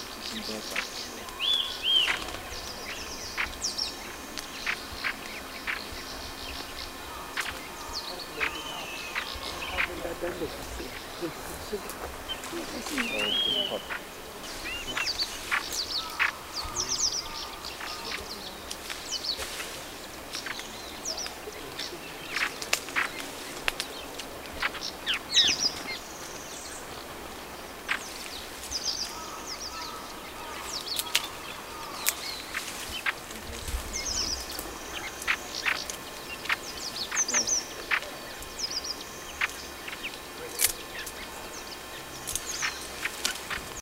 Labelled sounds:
Brown Parrotbill (Cholornis unicolor)